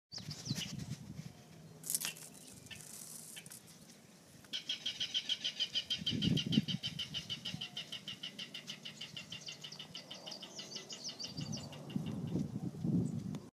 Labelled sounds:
Ridgway's Rail (Rallus obsoletus)
- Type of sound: call
- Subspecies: yumanensis
- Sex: female, male
- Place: Needles, San Bernardino County, California, United States
- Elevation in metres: 140
- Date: 2015-06-01 07:00
- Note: This is a male and female Ridgway's Rail grunting duet. In the field I heard the female do the 'kicker' call just before the grunt duet commences but it is apparently inaudible in the recording as it was very light. I was probably 20 ft from the birds in a shallow area of open water amidst a dense cattail marsh in the Colorado River. Recording is unmodified and temps were about 90F and sunny